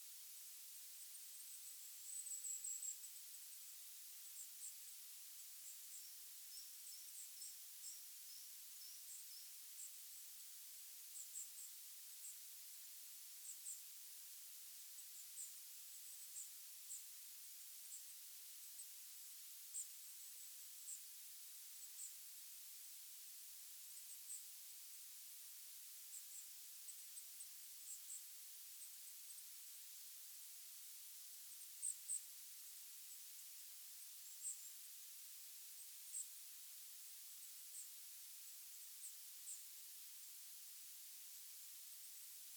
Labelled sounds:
Goldcrest (Regulus regulus)
- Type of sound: call, flight call
- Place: Plouharnel, Morbihan, Bretagne, France
- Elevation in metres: 10
- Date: 2019-10-28 16:30
- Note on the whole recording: I'm in the middle of a pine trees coastal forest road in the middle of the afternoon, the weather is cloudy, there is no wind, the waves purr in the distance. A huge flock of 60+ goldcrests, 20+ firecrests and some blues tits come around me. The birds are foraging between 5 and 25 meters from me, constantly calling and moving. At the end of the track, the half of the group crosses the road, continuing their migration route, to the south